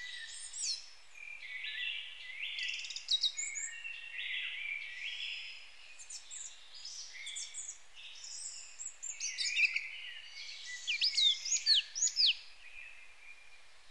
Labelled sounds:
Song Thrush (Turdus philomelos)
- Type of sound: song